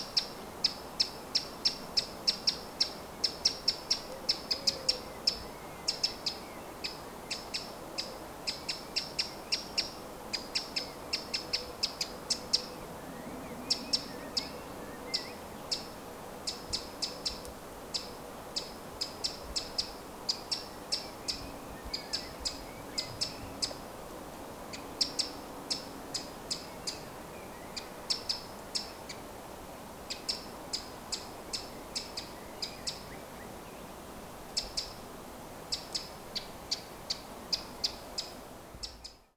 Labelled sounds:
Eurasian Wren (Troglodytes troglodytes)
- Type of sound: alarm call